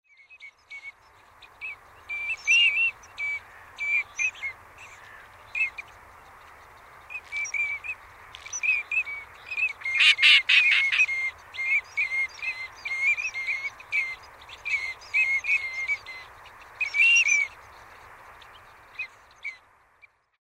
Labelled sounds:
Eurasian Teal (Anas crecca)
- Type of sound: call, song
- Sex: female, male
- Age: adult
- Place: Rainham Marshes RPSB, Essex, England, United Kingdom
- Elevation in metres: 0
- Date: 2023-01-22 09:00
- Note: Long call from female Eurasian Teal among displaying male calls